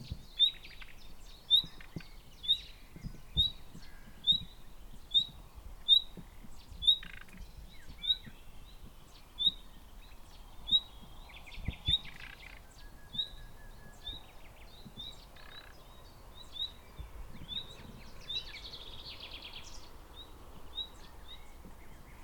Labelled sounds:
Common Nightingale (Luscinia megarhynchos)
- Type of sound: alarm call